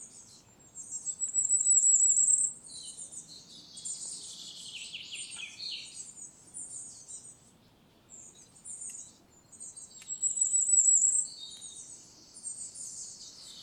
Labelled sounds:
Common Firecrest (Regulus ignicapilla)
- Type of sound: song
- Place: Berlin, Berlin, Germany
- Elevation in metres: 110
- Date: 2020-05-30 06:54